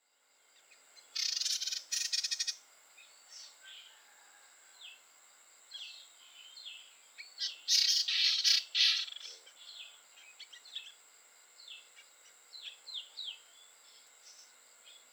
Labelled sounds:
Pin-striped Tit-Babbler (Mixornis gularis)
- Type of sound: call
- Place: Tad Fane, Paksong KM38, Champasak, Laos
- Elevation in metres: 950
- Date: 2021-03-19 07:10
- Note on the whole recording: 3-4 birds calling while moving through bushes